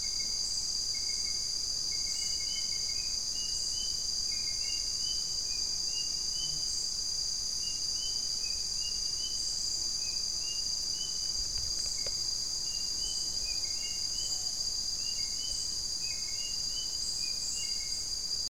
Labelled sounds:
Grey-throated Tit-Flycatcher (Myioparus griseigularis)
- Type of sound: song
- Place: Lompole, Bandundu, Mai-Ndombe, Congo (Democratic Republic)
- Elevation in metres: 360
- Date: 2023-02-13
- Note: Classic song for this bird in this forest